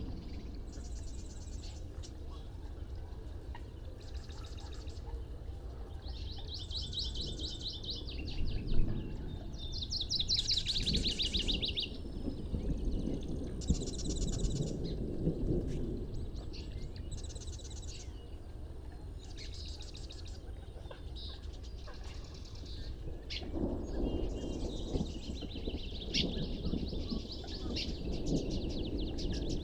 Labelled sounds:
Black-polled Yellowthroat (Geothlypis speciosa)